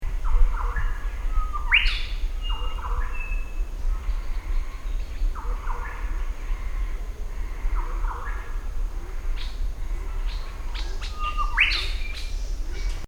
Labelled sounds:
Rufous Shrikethrush (Colluricincla rufogaster)
- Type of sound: song
- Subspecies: normani
- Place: Iron Range National Park, QLD, Australia
- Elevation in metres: 100